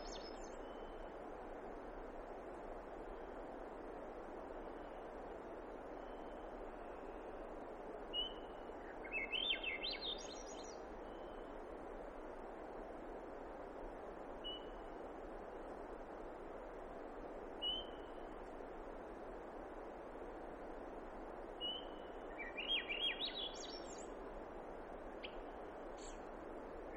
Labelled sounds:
Swainson's Thrush (Catharus ustulatus)
- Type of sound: song